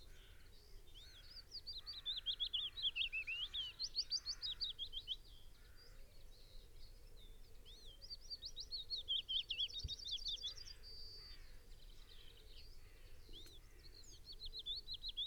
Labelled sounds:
Willow Warbler (Phylloscopus trochilus)